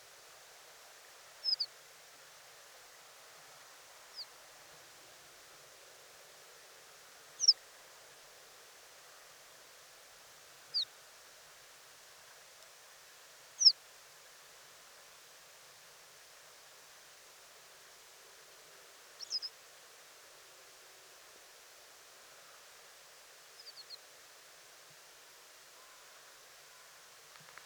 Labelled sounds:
Horned Lark (Eremophila alpestris)
- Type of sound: alarm call